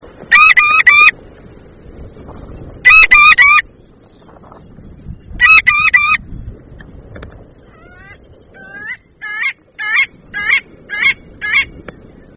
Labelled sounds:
Marbled Godwit (Limosa fedoa)
- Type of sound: alarm call
- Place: Minot, North Dakota, United States
- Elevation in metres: 575
- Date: 2006-03-06 08:30
- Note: Alarm calls of bird inadvertantly disturbed from its nesting territory